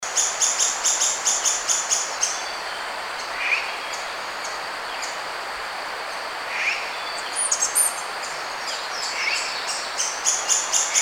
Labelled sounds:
Scaly-throated Foliage-gleaner (Anabacerthia variegaticeps)
- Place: Cusuco National Park, Honduras
- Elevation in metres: 1850
- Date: 2021-05-30 06:00